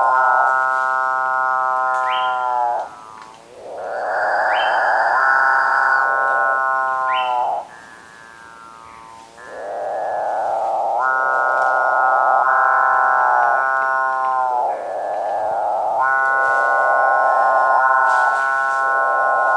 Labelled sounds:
Capuchinbird (Perissocephalus tricolor)
- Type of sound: song